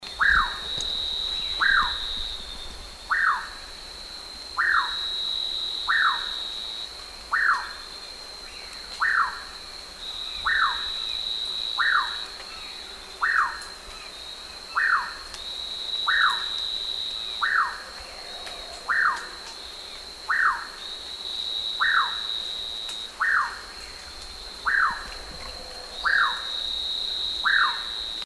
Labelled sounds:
Yucatan Poorwill (Nyctiphrynus yucatanicus)
- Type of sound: alarm call
- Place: Tikal National Park, old airstrip, Peten, Guatemala
- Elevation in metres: 240
- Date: 2013-03-11 05:30